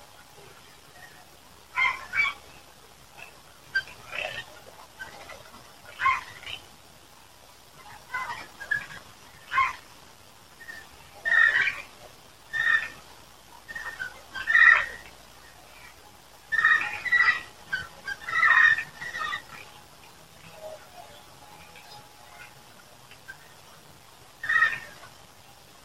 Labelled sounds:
Eurasian Jay (Garrulus glandarius)